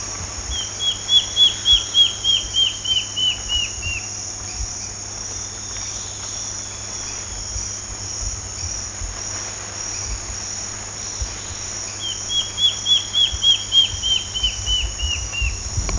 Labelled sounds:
Black-faced Antbird (Myrmoborus myotherinus)
- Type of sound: call
- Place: Cocha Cashu Biological Station, Manu National Park, Peru
- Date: 2001-09-08
- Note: series of two bursts of calling. Habitat: Evergreen lowland forest, Flood plain forest. Ref: CC6B242